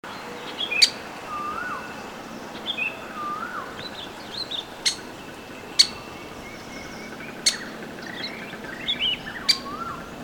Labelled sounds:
Freckle-breasted Woodpecker (Dendrocopos analis)
- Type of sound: call
- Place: Wat Phra Phutthabat Noi, Saraburi, Thailand
- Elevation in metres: 100
- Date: 2014-03-10 08:30
- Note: 3 birds in small tree, in open fields with scattered trees behind the temple complex